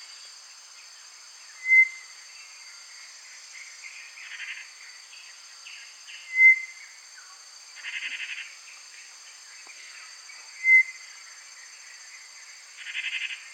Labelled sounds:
Rwenzori Batis (Batis diops)